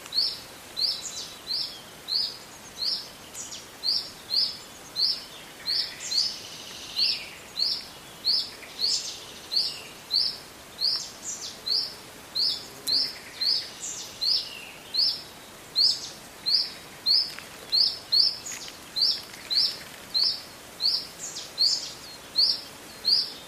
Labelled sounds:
Common Chiffchaff (Phylloscopus collybita)
- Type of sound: call